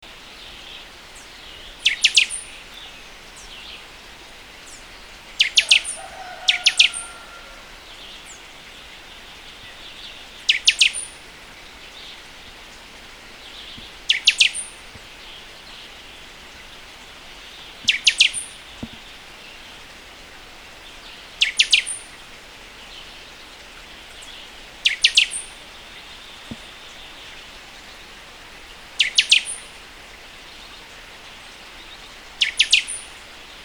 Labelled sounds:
Buffy-fronted Seedeater (Sporophila frontalis)
- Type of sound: song
- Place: Cabaraquara, Brazil
- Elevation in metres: 100
- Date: 2012-01-02 08:00
- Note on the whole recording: note the simultaneous tones of 2-3 kHz AND 9-10 kHz